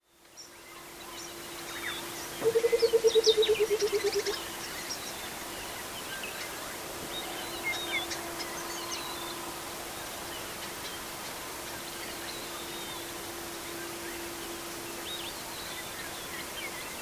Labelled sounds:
Burchell's Coucal (Centropus burchellii)
- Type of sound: song
- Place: Shaw Park, Bathurst District, Eastern Cape, South Africa
- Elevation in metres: 70
- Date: 2018-08-31 08:43
- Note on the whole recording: Calling from fairly open bush adjacent to a cultivated land